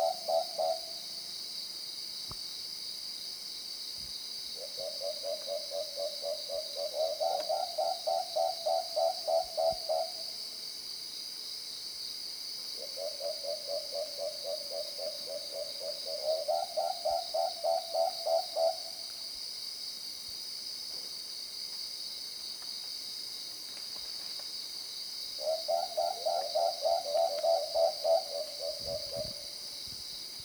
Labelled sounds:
Alor Boobook (Ninox plesseni)
- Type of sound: song